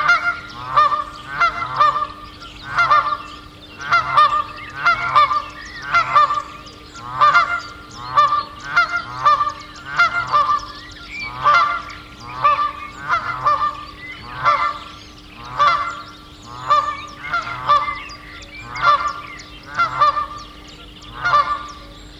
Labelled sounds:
Canada Goose (Branta canadensis)
- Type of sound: song